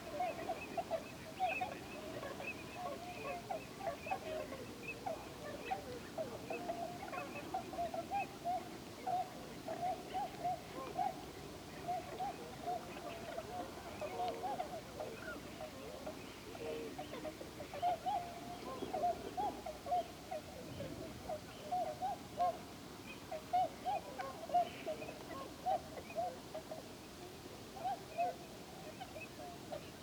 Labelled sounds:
Tundra Swan (Cygnus columbianus)
- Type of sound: song